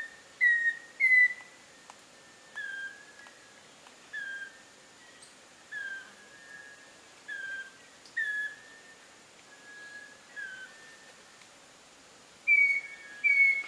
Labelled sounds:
Southern Nightingale-Wren (Microcerculus marginatus)
- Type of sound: song